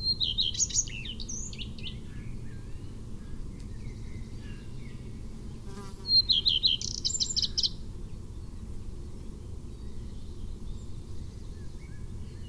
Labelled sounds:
Common Redstart (Phoenicurus phoenicurus)